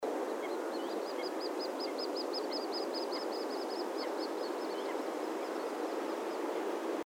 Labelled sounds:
Little Grebe (Tachybaptus ruficollis)
- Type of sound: begging call, call, hatchling or nestling
- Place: Gebrande Kamp, Milsbeek, Netherlands
- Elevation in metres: 10
- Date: 2020-07-24 08:27